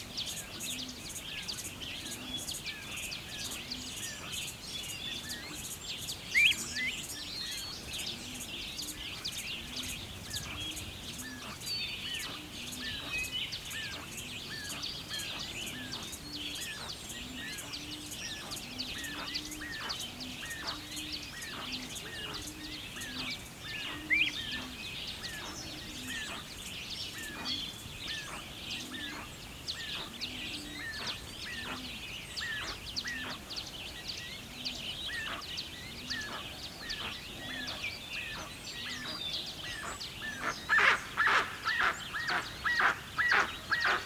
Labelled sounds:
Red-faced Guan (Penelope dabbenei)